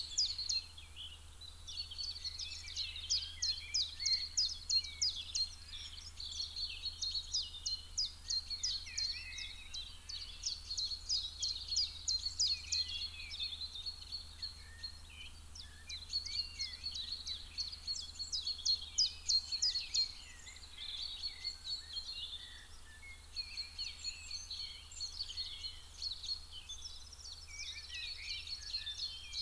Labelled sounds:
Common Chiffchaff (Phylloscopus collybita)
- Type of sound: song